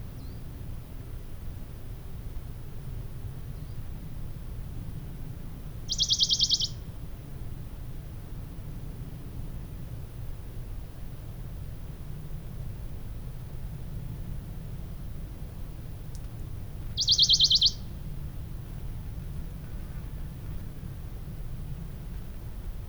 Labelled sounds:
Western Bonelli's Warbler (Phylloscopus bonelli)
- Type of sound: song